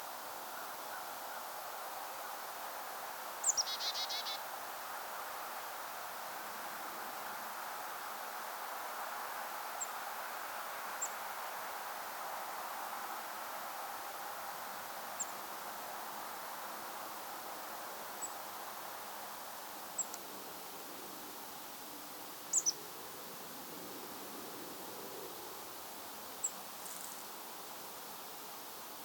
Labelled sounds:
Carolina Chickadee (Poecile carolinensis)
- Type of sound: call
- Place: Tredyffrin Township (near Wayne), Chester County, Pennsylvania, United States
- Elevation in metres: 50
- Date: 2017-01-16 12:52